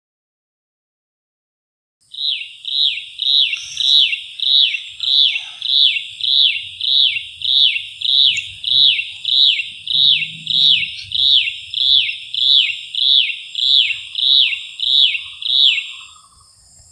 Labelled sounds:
Javan Bush Warbler (Locustella montis)
- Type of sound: song
- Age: adult
- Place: Bali Botanical Gardens, Candikuning, Bali, Indonesia
- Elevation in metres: 1300
- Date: 2022-11-13 08:30